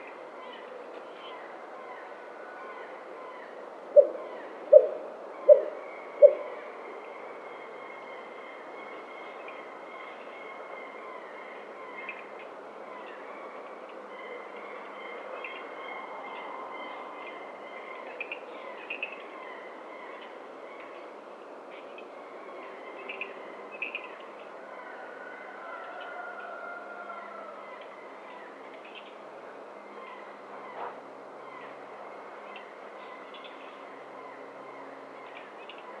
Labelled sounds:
Mottled Owl (Strix virgata)
- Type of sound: call, song
- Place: Santuario Bosque de Niebla, Mexico
- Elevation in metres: 1400
- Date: 2016-04-02 06:00